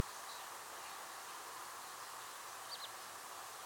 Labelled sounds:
Wood Sandpiper (Tringa glareola)
- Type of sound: flight call
- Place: Maarn, Utrechtse Heuvelrug, Utrecht, Netherlands
- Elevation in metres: 10
- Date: 2018-07-03 03:00
- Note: recorder runs all night to record calls of passing migrants